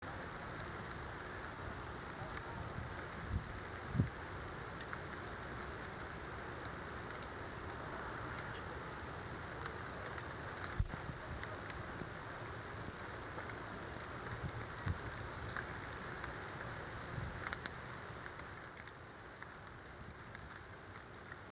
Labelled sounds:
Bay-capped Wren-Spinetail (Spartonoica maluroides)
- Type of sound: call
- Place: RPPN Pontal da Barra - Pelotas, Rio Grande do Sul, Brazil
- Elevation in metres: 0
- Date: 2008-07-20 17:10
- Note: In vegetation with a predominance of Scirpus californicus and Typha spp